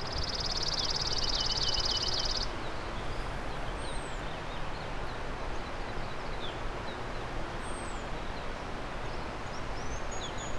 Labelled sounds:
Ruby-crowned Kinglet (Corthylio calendula)
- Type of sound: song